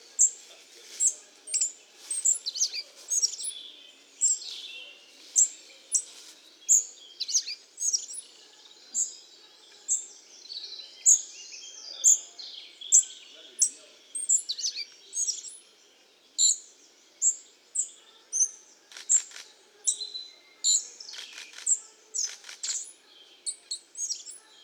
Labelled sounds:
Spotted Flycatcher (Muscicapa striata)
- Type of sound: song